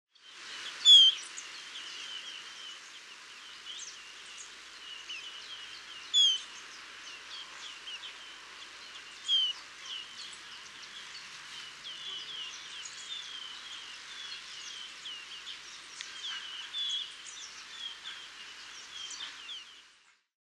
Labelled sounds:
Heuglin's White-eye (Zosterops poliogastrus)